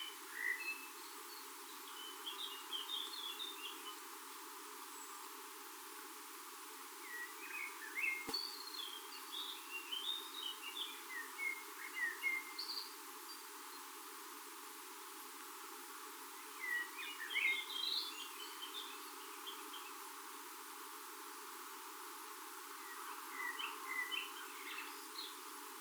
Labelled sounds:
Common Blackbird (Turdus merula)
- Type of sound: song